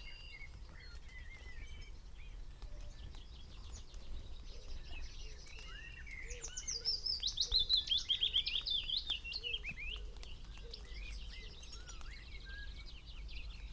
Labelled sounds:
Willow Warbler (Phylloscopus trochilus)
- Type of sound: song